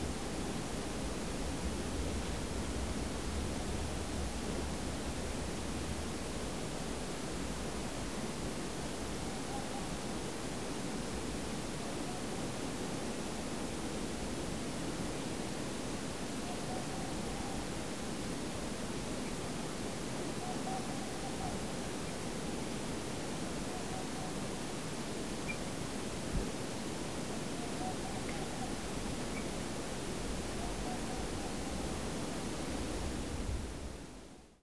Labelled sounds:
Boreal Owl (Aegolius funereus)
- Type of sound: song